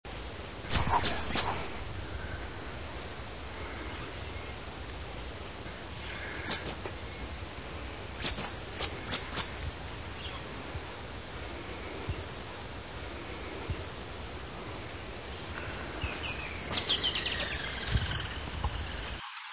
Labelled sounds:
White-bellied Emerald (Chlorestes candida)
- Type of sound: call
- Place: Intersection Sylvester road/Bajo Trail, Chan Chich, Belize
- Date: 2005-03-28
- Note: score for song at end